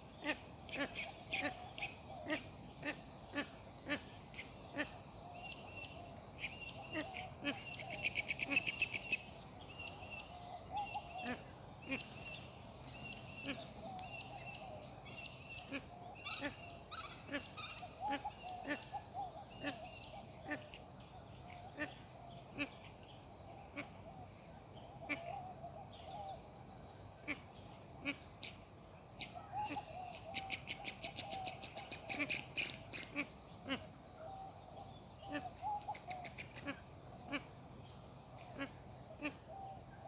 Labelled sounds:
Raja Shelduck (Radjah radjah)